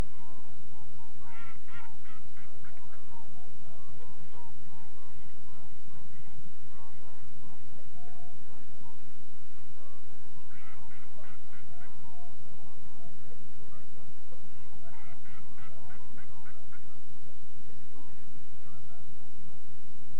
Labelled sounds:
Whooper Swan (Cygnus cygnus)
- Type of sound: nocturnal flight call
- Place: Carne, Wexford, County Wexford, Ireland
- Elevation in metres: 0
- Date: 2022-10-12 00:00